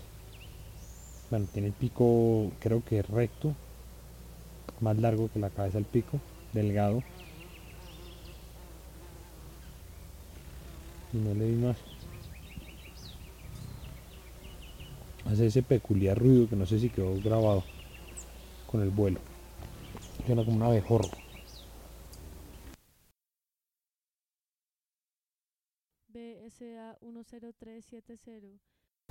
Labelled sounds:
Longuemare's Sunangel (Heliangelus clarisse)
- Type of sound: call